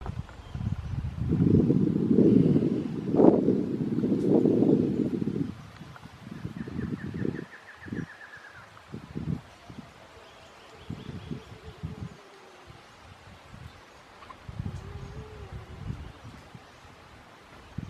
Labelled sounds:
Bar-crested Antshrike (Thamnophilus multistriatus)
- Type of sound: song
- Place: Trujillo, Trujillo, Valle del Cauca, Colombia
- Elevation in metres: 1300
- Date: 2021-03-21 13:00